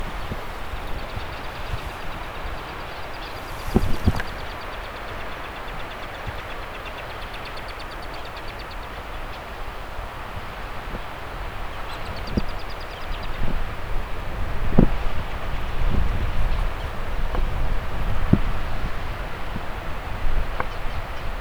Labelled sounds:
White-chinned Petrel (Procellaria aequinoctialis)
- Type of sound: call, nocturnal flight call, song
- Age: adult
- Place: Sourcil Noir, France
- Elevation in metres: 60
- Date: 2022-12-12 10:00